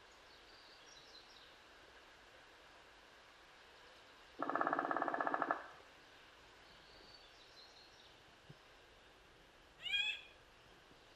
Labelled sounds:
Acorn Woodpecker (Melanerpes formicivorus)